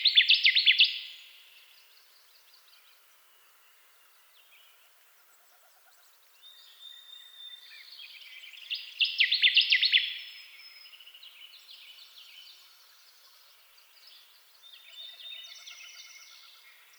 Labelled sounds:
Connecticut Warbler (Oporornis agilis)
- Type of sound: song